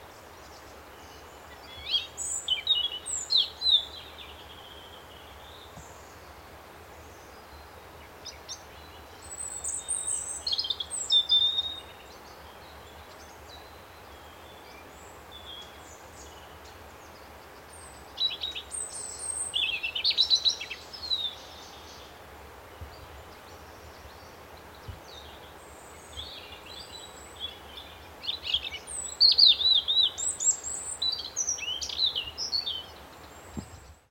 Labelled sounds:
European Robin (Erithacus rubecula)
- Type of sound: song